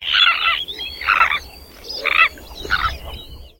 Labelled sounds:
Sandwich Tern (Thalasseus sandvicensis)
- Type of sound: flight call
- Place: Puise, Ridala Parish, Lääne maakond, Estonia
- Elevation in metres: 0
- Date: 2008-05-10 07:00